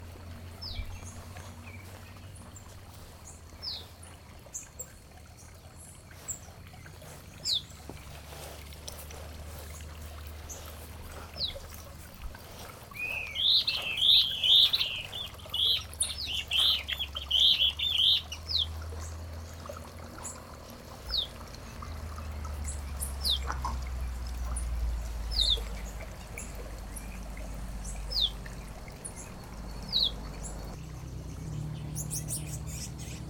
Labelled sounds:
Yellow-bellied Elaenia (Elaenia flavogaster)
- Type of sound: song
- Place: Casa Botanica Near San Vito, Costa Rica
- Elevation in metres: 1000
- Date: 2019-03-05 07:30